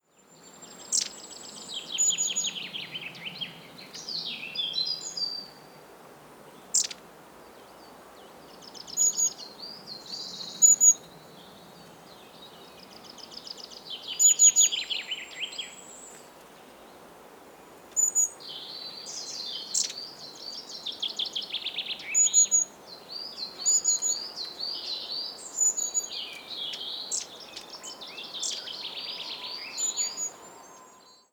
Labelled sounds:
Long-tailed Tit (Aegithalos caudatus)
- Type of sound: call
- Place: Saint-Vallier-de-Thiey, Alpes-Maritimes, Provence-Alpes-Côte d'Azur, France
- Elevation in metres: 1100
- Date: 2015-05-09 14:30